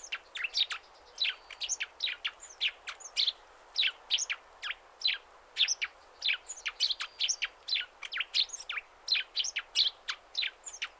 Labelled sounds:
Eurasian Tree Sparrow (Passer montanus)
- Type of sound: song